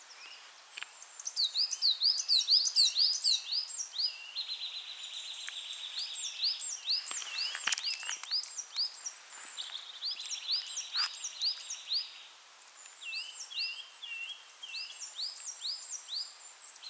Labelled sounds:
Coal Tit (Periparus ater)
- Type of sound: song